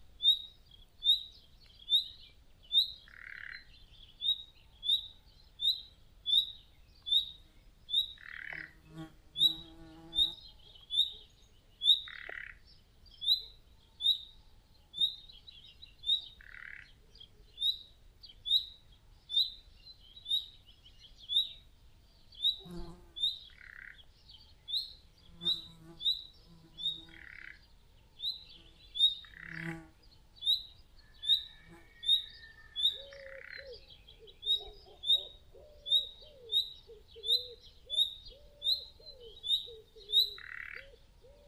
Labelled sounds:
Common Nightingale (Luscinia megarhynchos)
- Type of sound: alarm call, call
- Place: Oder-Spree (near Tauche), Brandenburg, Germany
- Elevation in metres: 70
- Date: 2021-06-12 05:21